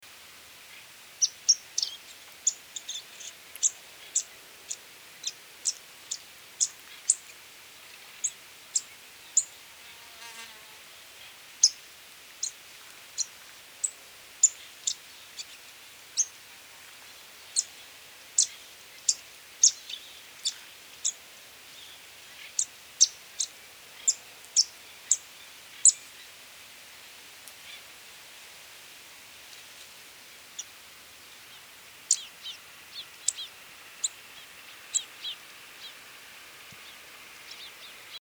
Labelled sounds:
Zitting Cisticola (Cisticola juncidis)
- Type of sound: subsong?
- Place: Stagno Mare Pauli, Sardegna, Italy
- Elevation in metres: 0
- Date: 2018-08-01